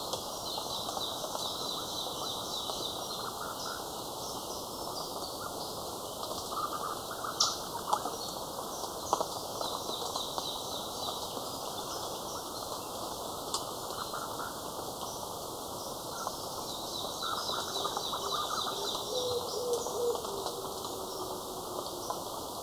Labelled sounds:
Eastern Bronze-naped Pigeon (Columba delegorguei)
- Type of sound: song